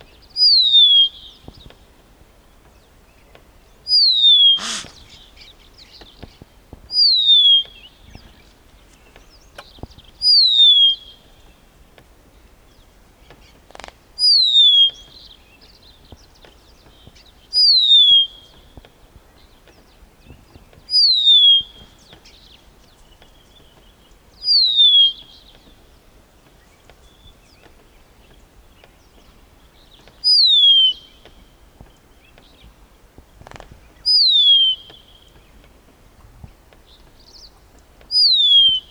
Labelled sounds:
Rufous-naped Lark (Mirafra africana)
- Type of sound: call